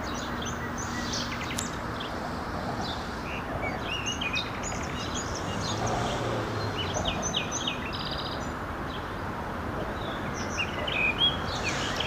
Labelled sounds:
Common Nightingale (Luscinia megarhynchos)
- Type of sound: song